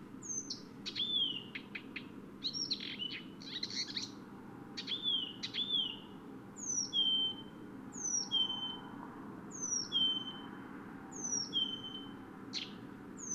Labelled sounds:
Blyth's Reed Warbler (Acrocephalus dumetorum)
- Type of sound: song